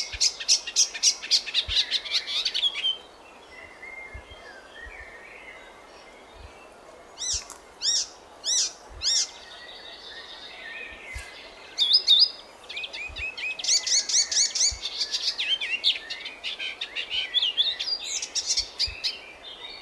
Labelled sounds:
Icterine Warbler (Hippolais icterina)
- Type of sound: song